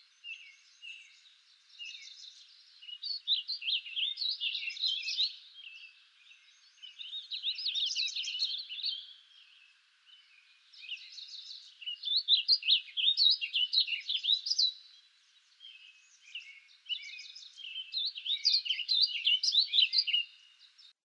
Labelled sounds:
Warbling Vireo (Vireo gilvus)
- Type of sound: song